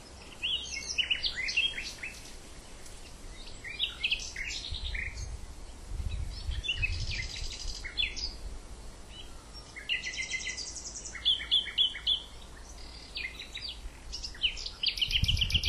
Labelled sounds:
Common Nightingale (Luscinia megarhynchos)
- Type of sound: song